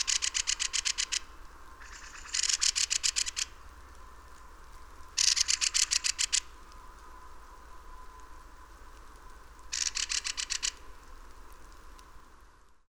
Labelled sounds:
Mistle Thrush (Turdus viscivorus)
- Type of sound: alarm call